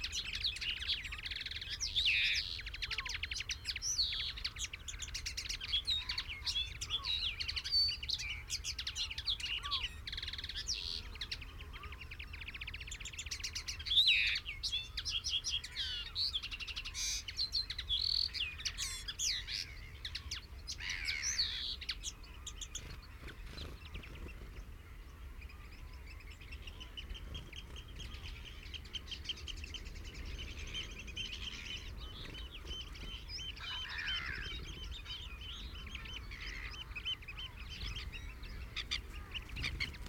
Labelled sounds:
Common Linnet (Linaria cannabina)